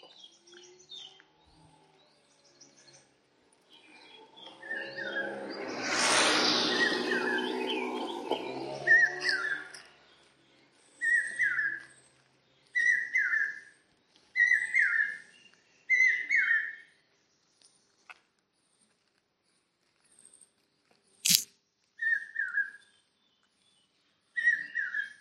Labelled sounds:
Common Hawk-Cuckoo (Hierococcyx varius)